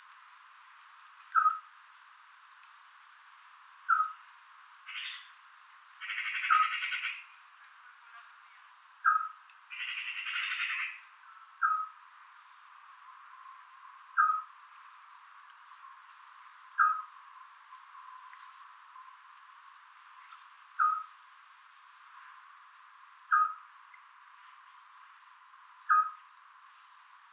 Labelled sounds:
Eurasian Scops Owl (Otus scops)
- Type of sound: song
- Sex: male
- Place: Orbetello, Provincia di Grosseto, Toscana, Italy
- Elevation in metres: 10
- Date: 2017-03-01 19:30